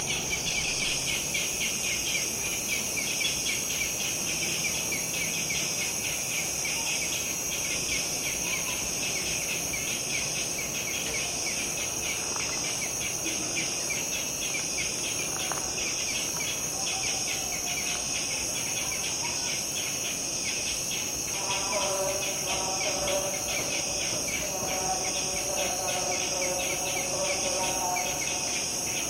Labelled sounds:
Barred Rail (Hypotaenidia torquata)
- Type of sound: call
- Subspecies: celebensis
- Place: East Tomohon, North Sulawesi, Indonesia
- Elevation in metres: 750
- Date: 2013-09-24 16:00